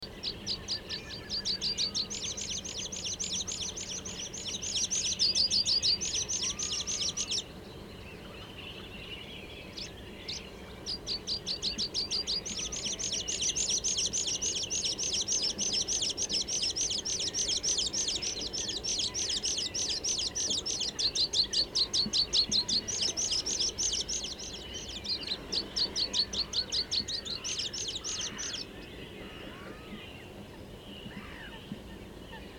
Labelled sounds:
Water Pipit (Anthus spinoletta)
- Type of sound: song
- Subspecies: spinoletta
- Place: Jaulnes, Seine-et-Marne, Île-de-France, France
- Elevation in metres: 50
- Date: 2016-03-24 09:00
- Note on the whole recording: Perched and then in flight. This species is not breeding here. The birds are still present but will soon go to breed in mountains